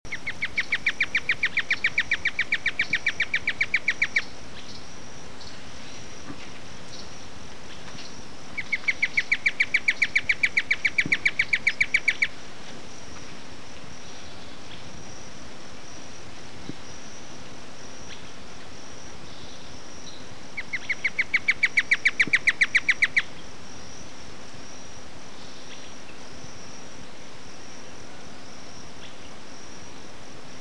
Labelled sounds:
Black-hooded Antwren (Formicivora erythronotos)
- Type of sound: song
- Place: Perequê - Angra dos Reis - RJ, Brazil